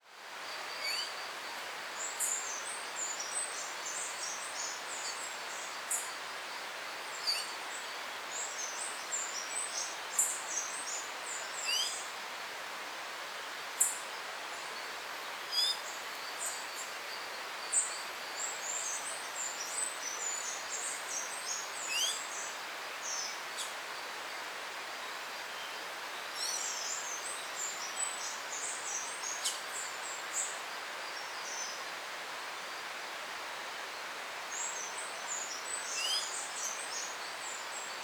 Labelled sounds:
Blue-grey Tanager (Thraupis episcopus)
- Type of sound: call
- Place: Otongachi Reserve, Ecuador
- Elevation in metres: 850
- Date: 2023-07-12 09:30